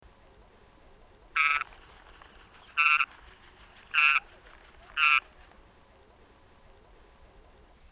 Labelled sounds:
Temminck's Courser (Cursorius temminckii)
- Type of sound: call
- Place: Liben Plain, Ethiopia
- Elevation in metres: 1600
- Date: 2015-01-04 06:50
- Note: calls from a bird flushing off of open, overgrazed grassland